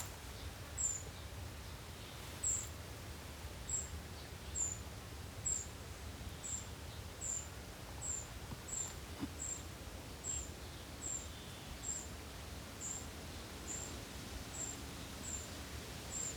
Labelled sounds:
Eurasian Wren (Troglodytes troglodytes)
- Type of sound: begging call